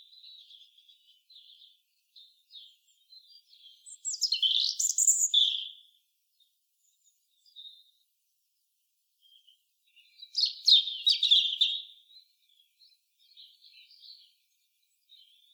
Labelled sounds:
European Robin (Erithacus rubecula)
- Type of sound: song